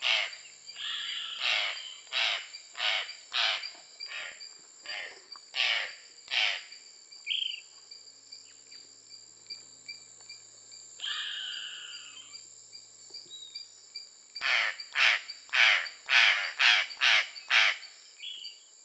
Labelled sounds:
Roadside Hawk (Rupornis magnirostris)
- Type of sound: call
- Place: Barba Azul Nature Reserve, Beni, Bolivia
- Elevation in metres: 150
- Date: 2021-11-12 16:08